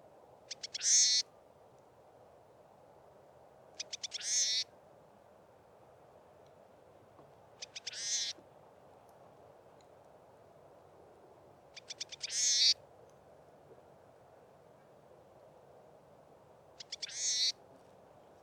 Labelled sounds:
Wailing Cisticola (Cisticola lais)
- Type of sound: call